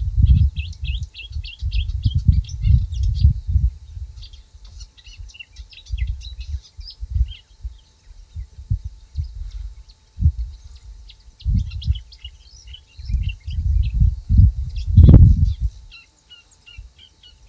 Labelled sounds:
Marsh Warbler (Acrocephalus palustris)
- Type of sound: song